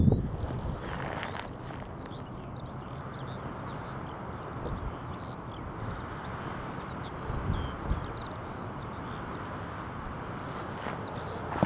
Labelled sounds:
Eurasian Skylark (Alauda arvensis)
- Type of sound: song
- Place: Volovets', Volovets'kyi district, Zakarpats'ka oblast, Ukraine
- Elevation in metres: 1200
- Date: 2021-05-09 12:30